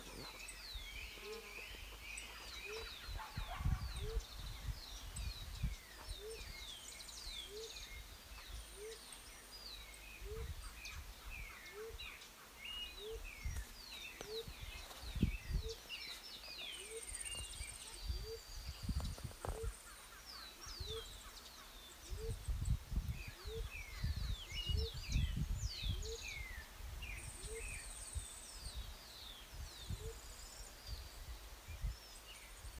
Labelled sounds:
Maroon-chested Ground Dove (Paraclaravis mondetoura)
- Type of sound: call
- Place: Cerro Punta, Bugaba, Provincia de Chiriquí, Panama
- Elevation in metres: 1900
- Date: 2017-03-29 09:00